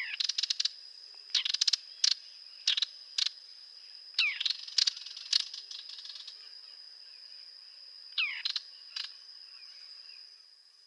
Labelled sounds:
Moustached Wren (Pheugopedius genibarbis)